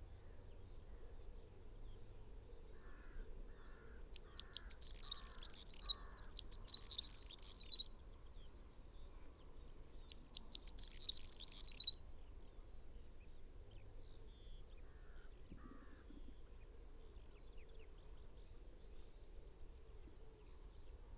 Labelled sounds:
Corn Bunting (Emberiza calandra)
- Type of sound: song